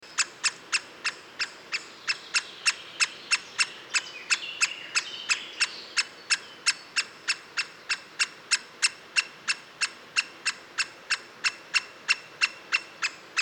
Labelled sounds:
Great Spotted Woodpecker (Dendrocopos major)
- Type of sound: alarm call
- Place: Berggården, Hunneberg, Västra Götaland, Sweden
- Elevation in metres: 100
- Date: 2012-06-08 08:13
- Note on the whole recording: Male alarm at nest for European pine marten